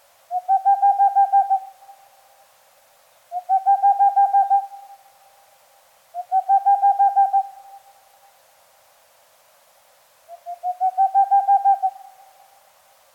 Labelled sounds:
Boreal Owl (Aegolius funereus)
- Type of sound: song